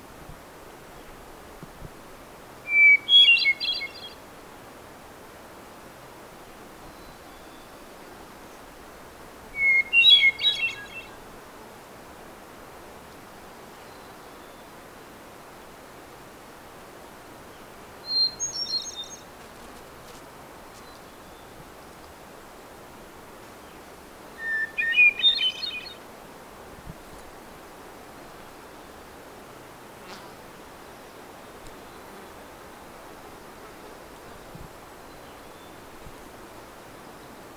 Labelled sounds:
Hermit Thrush (Catharus guttatus)
- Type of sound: song